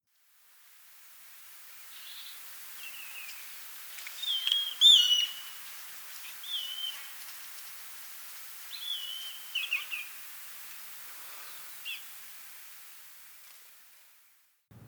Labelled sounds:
Common Greenshank (Tringa nebularia)
- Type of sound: flight call
- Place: Caio, Cacheu, Guinea-Bissau
- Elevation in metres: 0
- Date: 2020-01-17 17:09